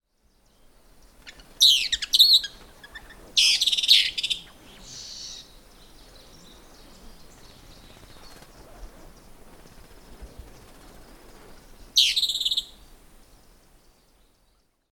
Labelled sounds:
Thick-billed Kingbird (Tyrannus crassirostris)
- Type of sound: call, song
- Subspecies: pompalis
- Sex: female, male
- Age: adult
- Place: California Gulch, Pajarito Mtns, Santa Cruz County, Arizona, United States
- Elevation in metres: 1100
- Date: 2022-07-30 10:37
- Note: First twitter calls given when one the pair flew in to join the other; second twitter call given when one of the birds flew out and back on a sally from its perch